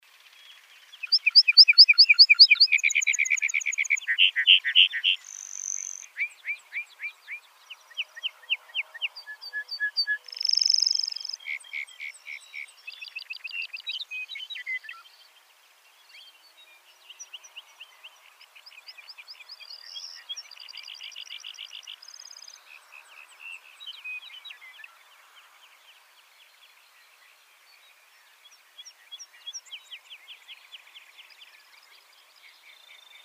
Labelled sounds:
Lark Bunting (Calamospiza melanocorys)
- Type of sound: flight song
- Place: Pawnee National Grassland, Colorado, United States
- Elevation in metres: 1500
- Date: 2014-06-04 06:44
- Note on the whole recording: at least three individuals doing flight songs; fourth recording location for this species this morning